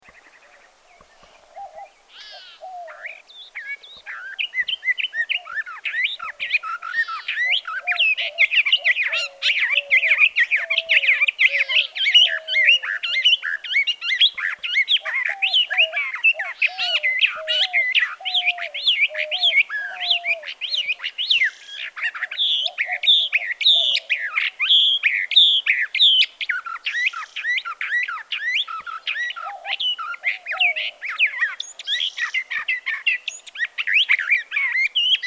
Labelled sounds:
Grey Thrasher (Toxostoma cinereum)
- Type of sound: call
- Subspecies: cinereum
- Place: Sierra Las Pirras, Baja California Sur, Mexico
- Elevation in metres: 1100
- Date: 2015-05-01 08:17
- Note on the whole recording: Same bird as on XC352798